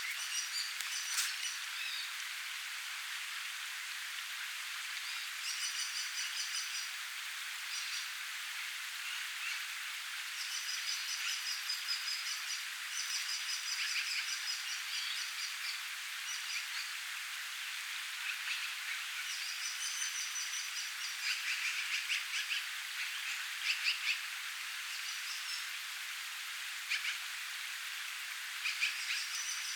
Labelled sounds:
American Kestrel (Falco sparverius)
- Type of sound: begging call, call
- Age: nestling
- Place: Elko County, Nevada, United States
- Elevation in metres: 1900
- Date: 2023-08-19 08:30